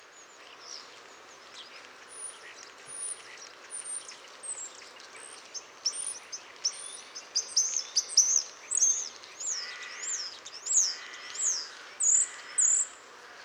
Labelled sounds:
Common Starling (Sturnus vulgaris)
- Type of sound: song
- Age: adult
- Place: Jardin des Plantes (near Paris), Arrondissement de Paris, Île-de-France, France
- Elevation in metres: 30
- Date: 2020-01-05 11:00
- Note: One bird chatting from the top of a tree. Background: road traffic Equipment: Dodotronic HiSound -Stéréo (AOM5024L) parabola + Olympus LS-12 Edits: -6dB high-pass filter at 2000Hz